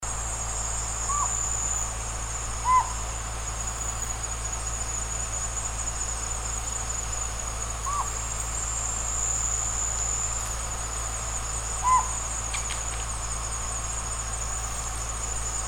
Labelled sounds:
Mantanani Scops Owl (Otus mantananensis)
- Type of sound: song
- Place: Mantanani Resort, Pulau Mantanani Besar, Sabah, Borneo, Malaysia
- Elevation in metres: 0
- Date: 2009-03-28 19:45
- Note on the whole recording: One bird about 15 meter up in the canopy at edge of Mantanani Resort, with a second bird responding